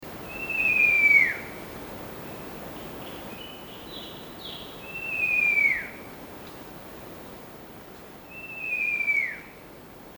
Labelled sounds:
Chestnut-bellied Monarch (Monarcha castaneiventris)
- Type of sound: song
- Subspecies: castaneiventris
- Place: Vundutara-Pavora River, Choisul, Solomon Islands
- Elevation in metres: 50